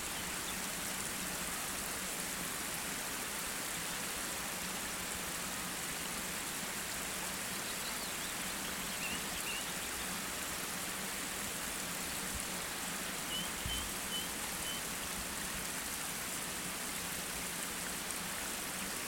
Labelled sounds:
Ring Ouzel (Turdus torquatus)
- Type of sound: song